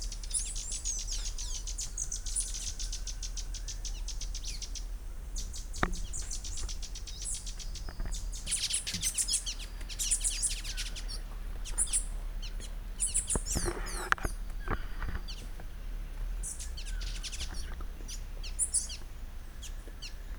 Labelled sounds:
White-shouldered Tanager (Loriotus luctuosus)
- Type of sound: call